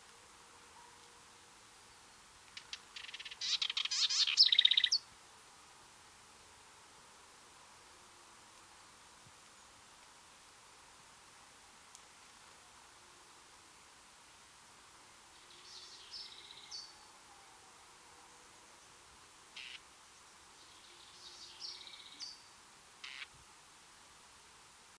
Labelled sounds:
House Wren (Troglodytes aedon)
- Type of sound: song